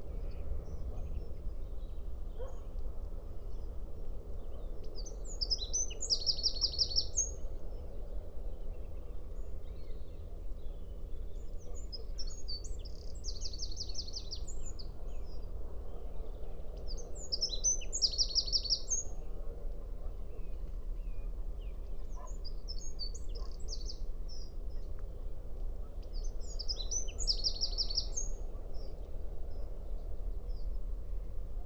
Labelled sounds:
Eurasian Wren (Troglodytes troglodytes)
- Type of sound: song